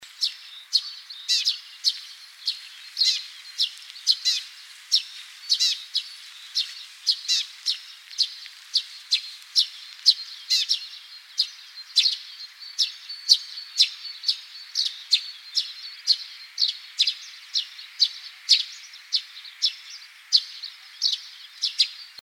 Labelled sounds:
Eurasian Tree Sparrow (Passer montanus)
- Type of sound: song
- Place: Zakole, Szczecin, Zachodniopomorskie, Poland
- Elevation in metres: 50
- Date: 2018-04-10 07:30